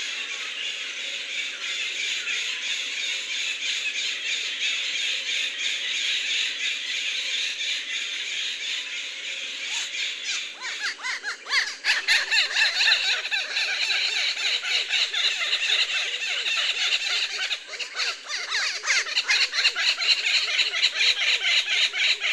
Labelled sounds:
Hartlaub's Babbler (Turdoides hartlaubii)
- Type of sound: call